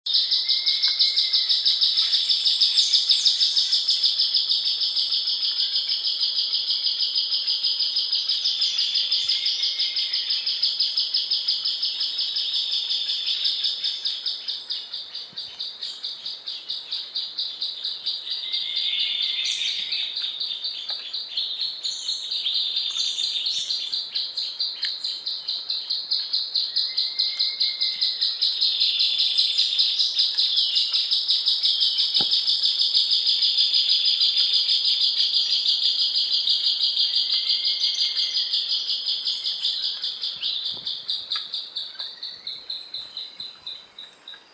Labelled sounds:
Plain-winged Woodcreeper (Dendrocincla turdina)
- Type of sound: song
- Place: Vila residencial usina GPS Copel, Antonina, Paraná, Brazil
- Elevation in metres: 130
- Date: 2017-11-06 08:26